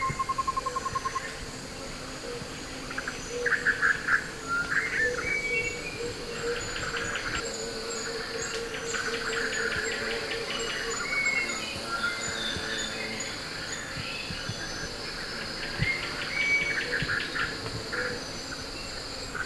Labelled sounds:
Tanzanian Illadopsis (Illadopsis distans)